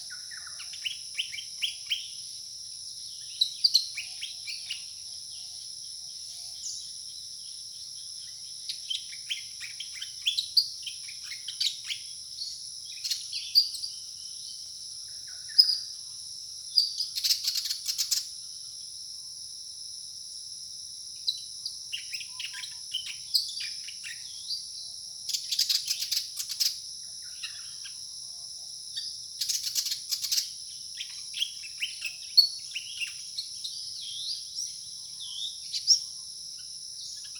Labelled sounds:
Willie Wagtail (Rhipidura leucophrys)
- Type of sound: song